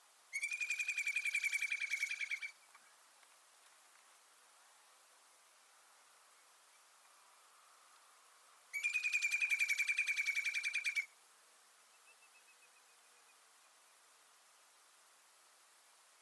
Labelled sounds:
Eurasian Whimbrel (Numenius phaeopus)